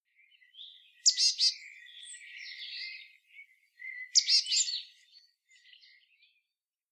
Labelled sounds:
Marsh Tit (Poecile palustris)
- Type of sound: call
- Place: Essen-Werden, Ruhrgebiet, Nordrhein-Westfalen, Germany
- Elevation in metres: 70
- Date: 2016-04-24 19:36